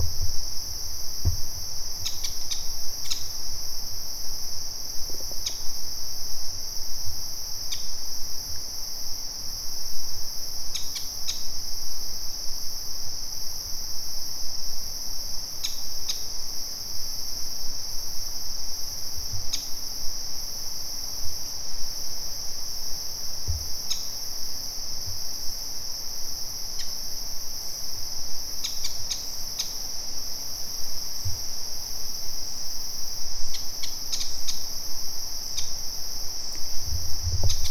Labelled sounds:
Tablas Fantail (Rhipidura sauli)
- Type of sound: call
- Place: Calatrava, Romblon, MIMAROPA, Philippines
- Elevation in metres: 380
- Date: 2024-02-14 15:00